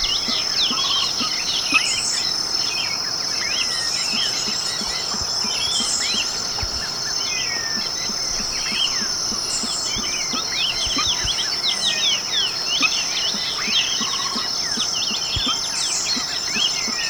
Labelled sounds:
Paint-billed Crake (Neocrex erythrops)
- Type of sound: call